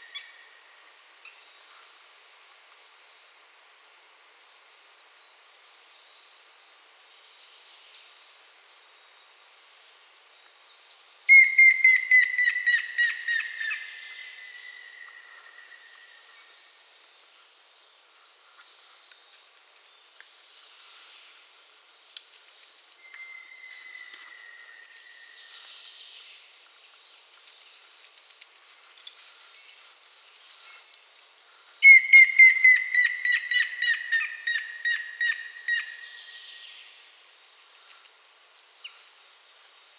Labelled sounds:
Grey-headed Woodpecker (Picus canus)
- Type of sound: song